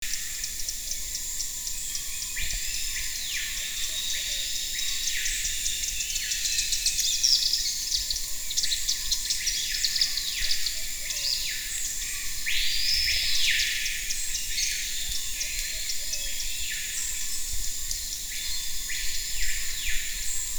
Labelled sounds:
Short-tailed Swift (Chaetura brachyura)
- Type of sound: flight call
- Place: Portel, state of Pará., Brazil
- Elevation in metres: 70
- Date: 2021-09-17 06:00